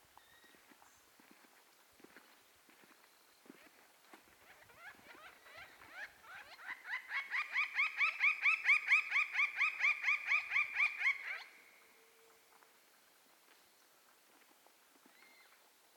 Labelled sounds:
Lineated Woodpecker (Dryocopus lineatus)
- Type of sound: call, duet
- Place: Lagunillas (near Los Huesos), Cordillera, Departamento de Santa Cruz, Bolivia
- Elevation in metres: 1300
- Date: 2022-06-03 9:39